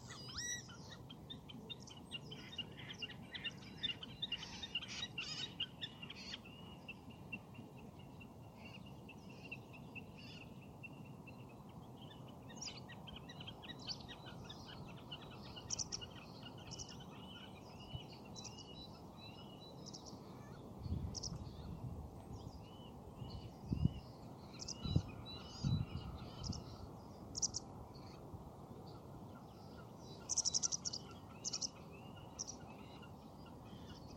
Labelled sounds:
Common Snipe (Gallinago gallinago)
- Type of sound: call